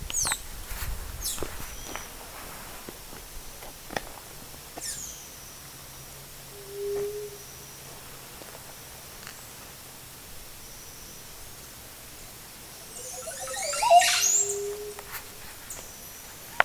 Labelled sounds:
White-tipped Dove (Leptotila verreauxi)
- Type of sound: call
- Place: Rancho Naturalista, Costa Rica
- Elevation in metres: 1000
- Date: 2018-03-07 07:30
- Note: With Montezuma Oropendola